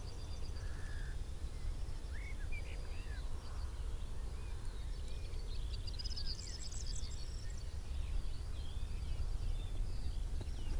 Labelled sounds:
Eurasian Skylark (Alauda arvensis)
- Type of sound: song